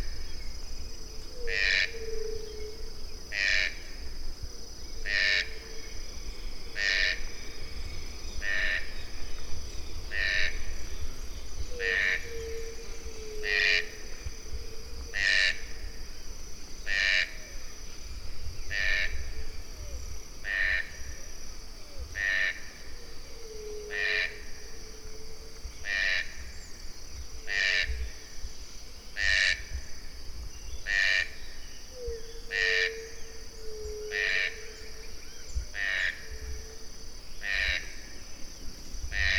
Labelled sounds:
Green-billed Toucan (Ramphastos dicolorus)
- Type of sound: song